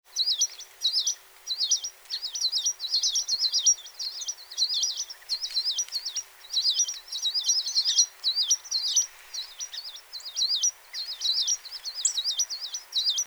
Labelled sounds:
American Tree Sparrow (Spizelloides arborea)
- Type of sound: call
- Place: Marlborough (near Green Lane), Montgomery, Pennsylvania, United States
- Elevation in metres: 110
- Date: 2013-12-04 09:50